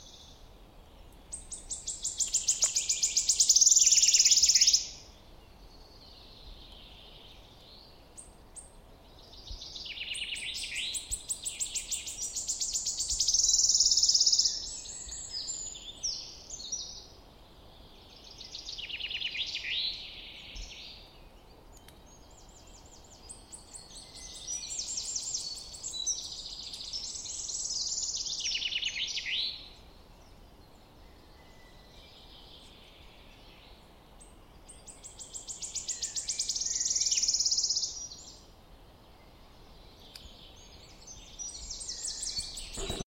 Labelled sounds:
Wood Warbler (Phylloscopus sibilatrix)
- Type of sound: song